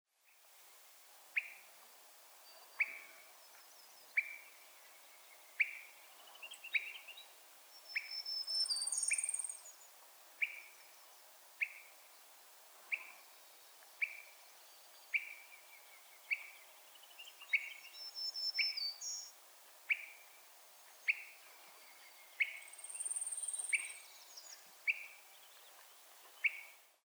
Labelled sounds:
Swainson's Thrush (Catharus ustulatus)
- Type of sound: call
- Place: Forêt Montmorency, La Côte-de-Beaupré, Québec, Canada
- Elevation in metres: 800
- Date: 2016-06-11 08:08